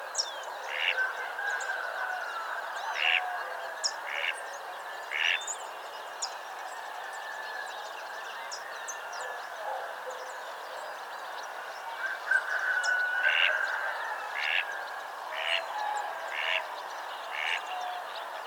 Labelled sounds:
Mexican Duck (Anas diazi)
- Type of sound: call
- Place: Parque Estatal Sierra Morelos, Toluca de Lerdo, Toluca, Estado de México, Mexico
- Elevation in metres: 2700
- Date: 2021-08-19 07:00